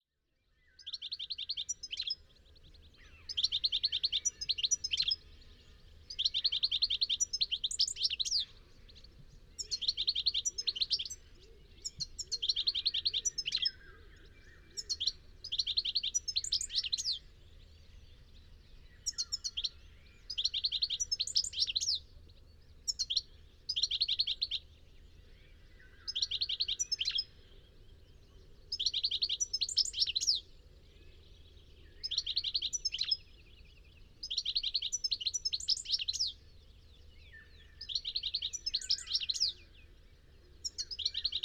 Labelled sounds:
European Goldfinch (Carduelis carduelis)
- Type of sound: song
- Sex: male
- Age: adult
- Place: Páramos del Duratón (near Burgomillodo), Segovia, Castilla y León, Spain
- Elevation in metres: 900
- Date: 2022-05-06 09:00
- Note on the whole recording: Bird perched on a juniper tree next to the area of San Frutos ermitage (Hoces del Duraton Natural Park)